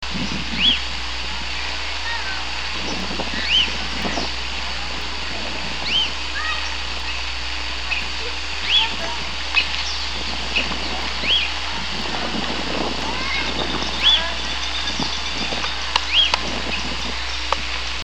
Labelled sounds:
Lesser Elaenia (Elaenia chiriquensis)
- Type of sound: song
- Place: Parque Dois Irmãos, Recife, Pernambuco, Brazil
- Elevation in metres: 0
- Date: 2005-01-23 9:00